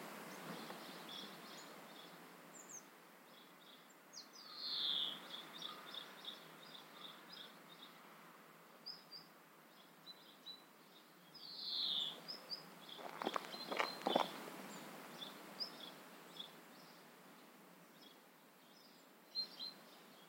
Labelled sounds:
European Greenfinch (Chloris chloris)
- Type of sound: call, song
- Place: Bobingen / Schwettinger -in Bayern, Germany
- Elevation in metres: 516
- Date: 2019-07-11